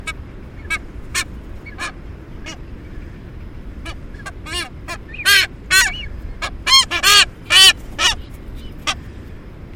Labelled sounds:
Masked Booby (Sula dactylatra)
- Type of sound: call
- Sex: female, male
- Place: Tromelin Island, France
- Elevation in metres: 10
- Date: 2013-05-18 16:00